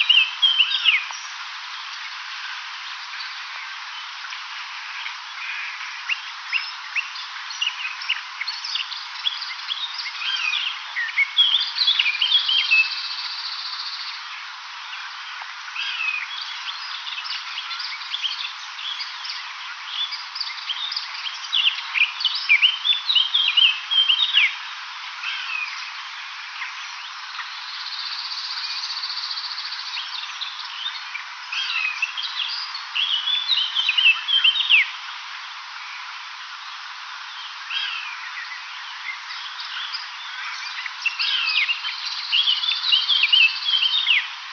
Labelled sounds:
Eurasian Blackcap (Sylvia atricapilla)
- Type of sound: song